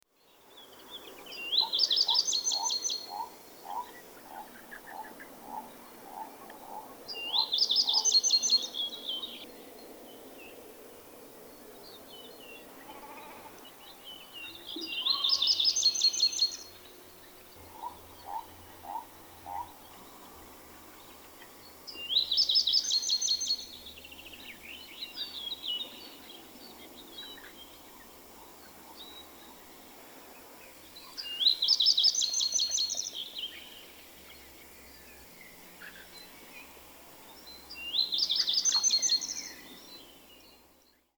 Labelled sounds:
Common Reed Bunting (Emberiza schoeniclus)
- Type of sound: song
- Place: Herstadtjernet, Nes i Ringsaker, Hedmark, Norway
- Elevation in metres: 280
- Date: 2013-05-20 16:00